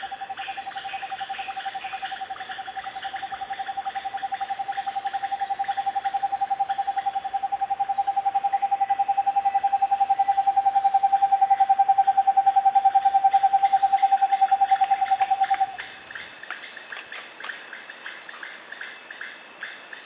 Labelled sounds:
Black-capped Screech Owl (Megascops atricapilla)
- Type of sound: song